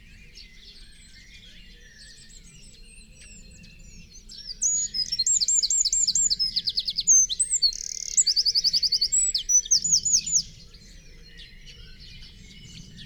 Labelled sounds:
Eurasian Wren (Troglodytes troglodytes)
- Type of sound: song